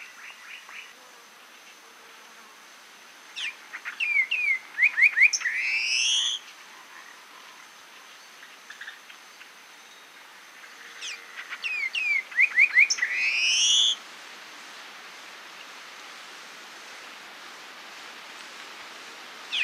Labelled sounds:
Blue-grey Saltator (Saltator coerulescens)
- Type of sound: song